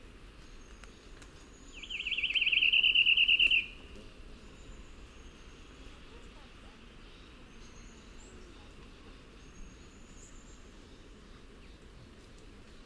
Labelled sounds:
Stripe-throated Jery (Neomixis striatigula)
- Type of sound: song
- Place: Alaotra-Mangoro, Toamasina Province, Madagascar
- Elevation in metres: 1100
- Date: 2017-11-06 09:00